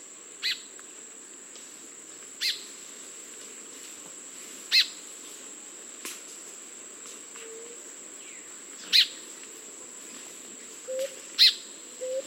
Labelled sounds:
Crimson-backed Tanager (Ramphocelus dimidiatus)
- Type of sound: call
- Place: Mana Dulce, Tolima, Colombia
- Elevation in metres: 380
- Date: 2017-01-21 09:30